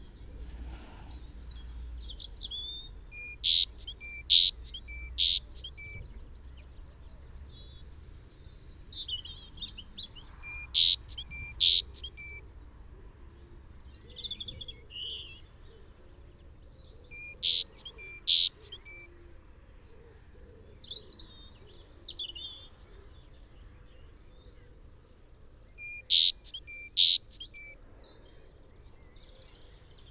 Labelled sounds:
Great Tit (Parus major)
- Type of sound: call
- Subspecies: newtoni
- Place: Ryedale District (near Helperthorpe), North Yorkshire, England, United Kingdom
- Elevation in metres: 80
- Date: 2018-03-22 05:22